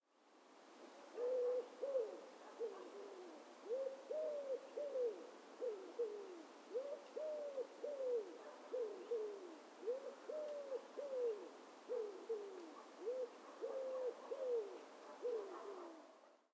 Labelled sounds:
Common Wood Pigeon (Columba palumbus)
- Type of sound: song
- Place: Gmina Chełm Śląski (near Chełmek), oświęcimski, małopolskie, Poland
- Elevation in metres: 240
- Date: 2020-08-02 06:15
- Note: The edge of a water reservoir, high pass filter 250 Hz 48 dB, ZOOM H1n